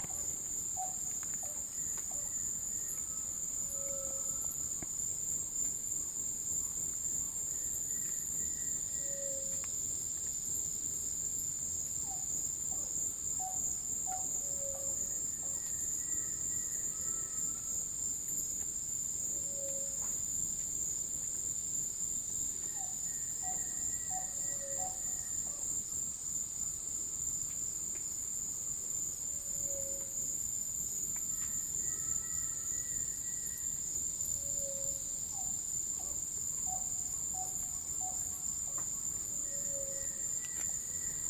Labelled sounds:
White-lored Antpitta (Hylopezus fulviventris)
- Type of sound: song
- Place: Sani Lodge, rio Napo, Sucumbios, Orellana, Ecuador
- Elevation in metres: 220
- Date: 2011-04-21 16:12
- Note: Natural vocalisation. Distance to mic. approx. 20m